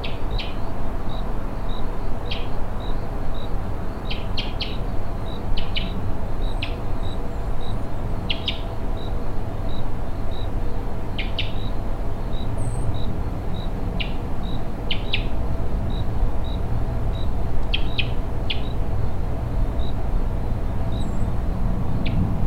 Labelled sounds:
Hermit Thrush (Catharus guttatus)
- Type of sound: call